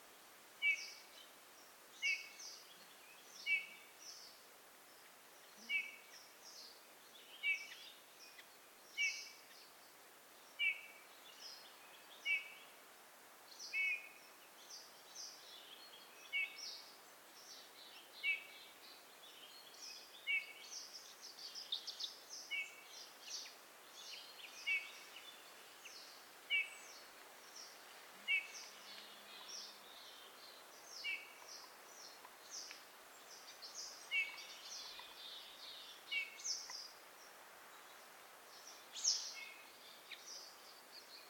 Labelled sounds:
Eurasian Bullfinch (Pyrrhula pyrrhula)
- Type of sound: call
- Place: Gridino, Kemsky District, Kareliya Republits, Russian Federation
- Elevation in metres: 20
- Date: 2019-07-09 5:35